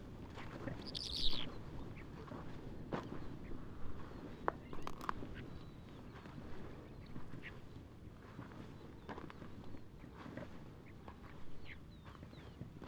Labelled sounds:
Bimaculated Lark (Melanocorypha bimaculata)
- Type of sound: flight call
- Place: Dubai, United Arab Emirates
- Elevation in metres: 100
- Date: 2023-10-25 08:30